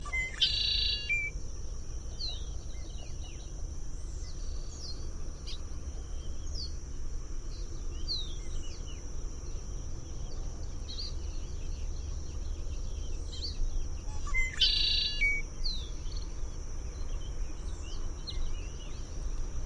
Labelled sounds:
Red-winged Blackbird (Agelaius phoeniceus)
- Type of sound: call, song
- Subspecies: richmondi
- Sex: male
- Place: Minatitlan, refineria de SAnta Alejandrina, Veracruz, Mexico
- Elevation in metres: 40
- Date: 2015-07-30 07:00